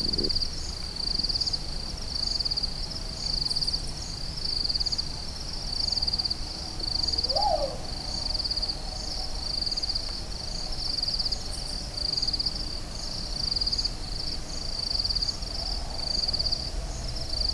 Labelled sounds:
African Wood Owl (Strix woodfordii)
- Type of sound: call